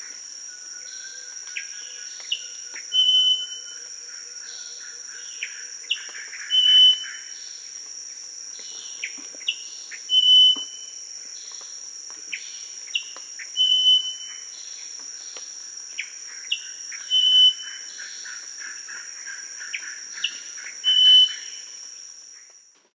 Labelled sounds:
Blackcap Illadopsis (Illadopsis cleaveri)
- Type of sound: song